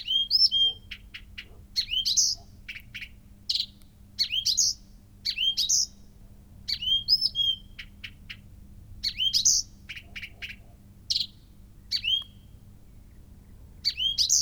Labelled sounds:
Blyth's Reed Warbler (Acrocephalus dumetorum)